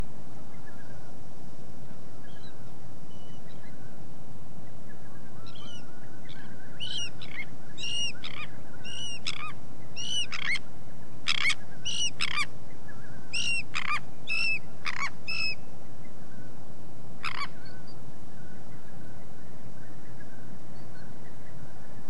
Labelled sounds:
Sandwich Tern (Thalasseus sandvicensis)
- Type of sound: nocturnal flight call
- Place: Derrynafinnia, County Cork, Ireland
- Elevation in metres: 0
- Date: 2021-07-22 00:00